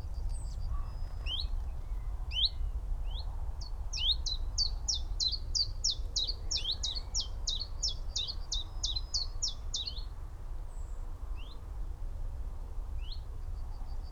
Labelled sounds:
Common Chiffchaff (Phylloscopus collybita)